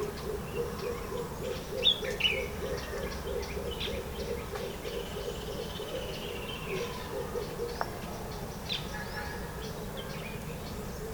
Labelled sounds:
Common Bulbul (Pycnonotus barbatus)